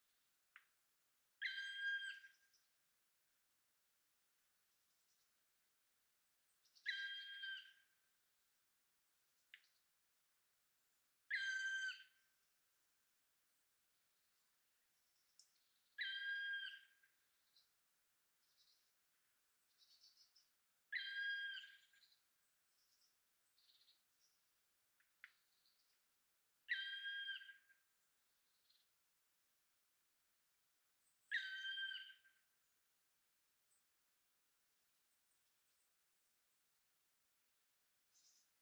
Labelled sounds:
Black Woodpecker (Dryocopus martius)